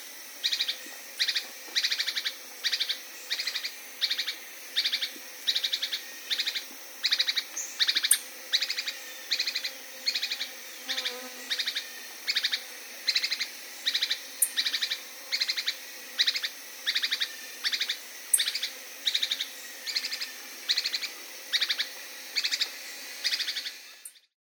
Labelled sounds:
Spix's Spinetail (Synallaxis spixi)
- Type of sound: song